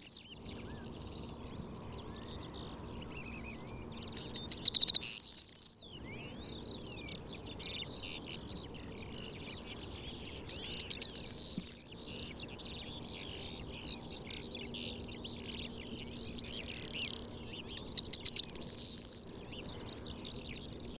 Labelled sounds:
Corn Bunting (Emberiza calandra)
- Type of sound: song